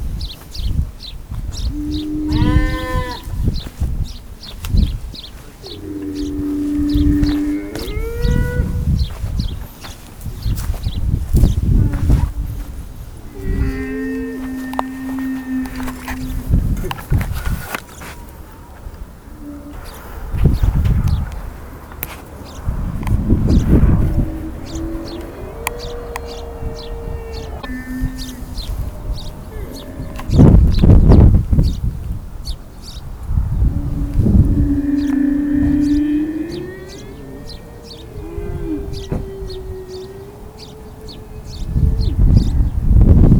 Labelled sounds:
House Sparrow (Passer domesticus)